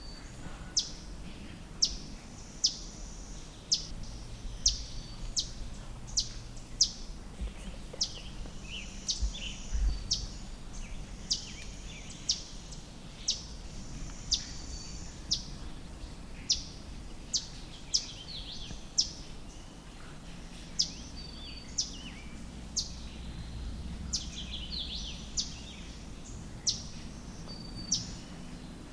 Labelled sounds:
Swainson's Warbler (Limnothlypis swainsonii)
- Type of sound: call
- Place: Red Bridge Trail, Red River Gorge, Kentucky, United States
- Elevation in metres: 220
- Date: 2018-05-04 12:00